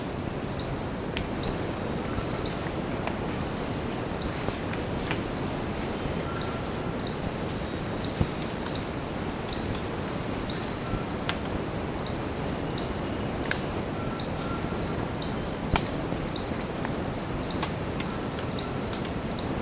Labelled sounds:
Great-billed Hermit (Phaethornis malaris)
- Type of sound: song
- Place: ExploNapo, Peru
- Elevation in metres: 110
- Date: 2014-10-08 11:00
- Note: Two birds at a lek; perched 2m from the ground